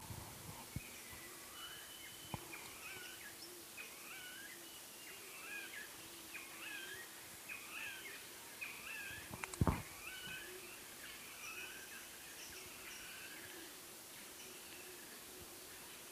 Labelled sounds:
Cinnamon-banded Kingfisher (Todiramphus australasia)
- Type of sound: call
- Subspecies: dammerianus
- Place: Wulur, Damar Island, Southwest Maluku, Indonesia
- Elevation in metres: 200
- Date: 2001-08-18 08:00